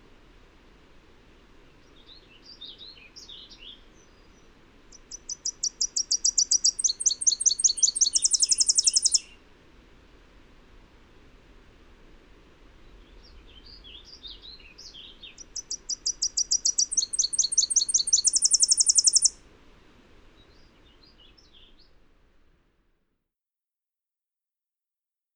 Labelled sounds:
Tennessee Warbler (Leiothlypis peregrina)
- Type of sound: song